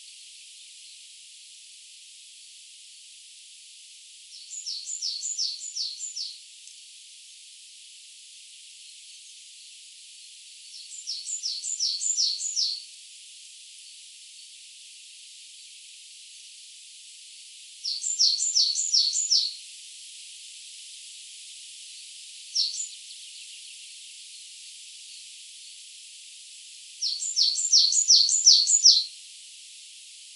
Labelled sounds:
Coal Tit (Periparus ater)
- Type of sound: song